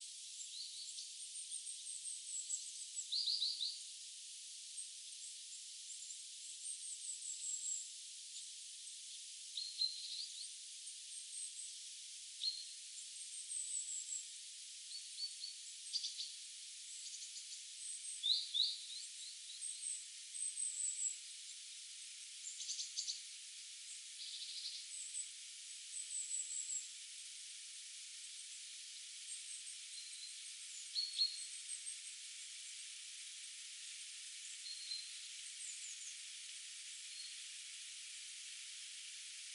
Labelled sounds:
Goldcrest (Regulus regulus)
- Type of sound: call
- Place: Siebentischwald, Augsburg, Bavarian Swabia, Bavaria, Germany
- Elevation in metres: 500
- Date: 2014-10-18 11:30